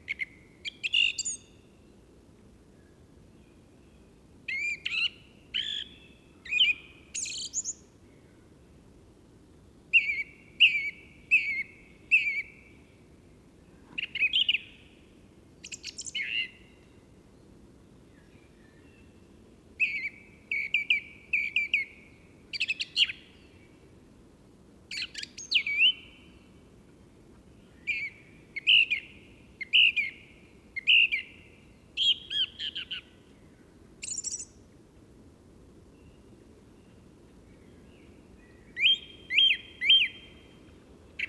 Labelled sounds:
Song Thrush (Turdus philomelos)
- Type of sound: song